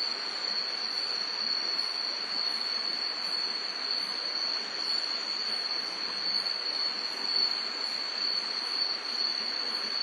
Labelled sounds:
Sangihe Scops Owl (Otus collari)
- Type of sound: call